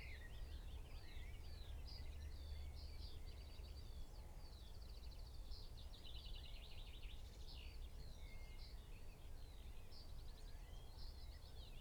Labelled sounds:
Willow Warbler (Phylloscopus trochilus)
- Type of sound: song